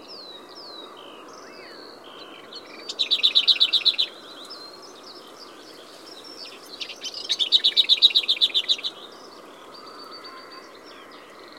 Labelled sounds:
Lesser Whitethroat (Curruca curruca)
- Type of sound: song